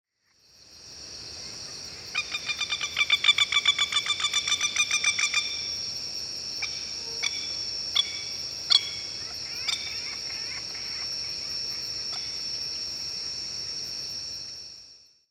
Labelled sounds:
Masked Lapwing (Vanellus miles)
- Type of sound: call
- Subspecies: miles
- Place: Twelve Mile Lagoon, Lakefield National Park, Queensland, Australia
- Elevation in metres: 50
- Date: 2018-09-04 03:30